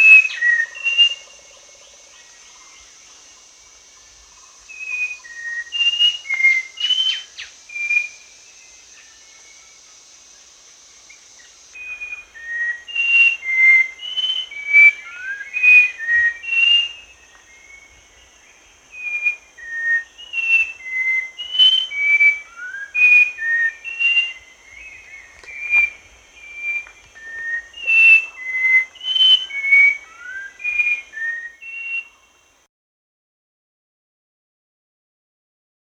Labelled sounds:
Sooty-capped Babbler (Malacopteron affine)
- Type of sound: song